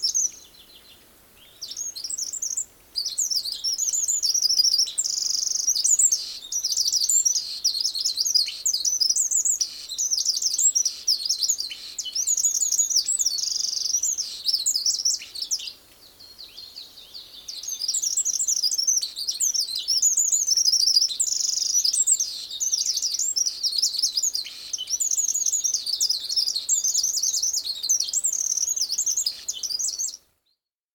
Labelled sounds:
Eurasian Wren (Troglodytes troglodytes)
- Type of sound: song